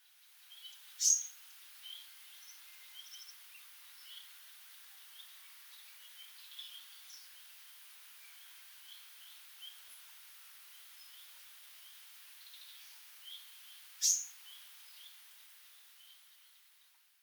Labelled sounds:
Black-naped Monarch (Hypothymis azurea)
- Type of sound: call
- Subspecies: styani
- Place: Vang Vieng (fields west), Vientiane Province, Laos
- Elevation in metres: 240
- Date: 2020-12-22 06:45
- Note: Calling twice